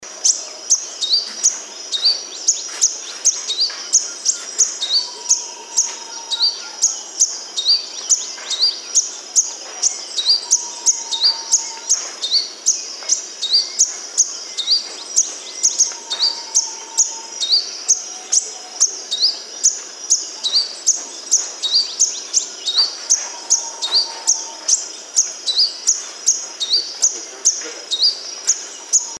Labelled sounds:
Van Hasselt's Sunbird (Leptocoma brasiliana)
- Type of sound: song
- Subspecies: brasiliana
- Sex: male
- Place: Rainforest Discovery Center, Sepilok, Sabah, Borneo, Malaysia
- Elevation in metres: 20
- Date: 2014-04-03 06:18
- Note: Male singing from a canopy perch next to the walkway. Different individual to XC173089 (different location on walkway, about 400m apart), and the song is surprisingly different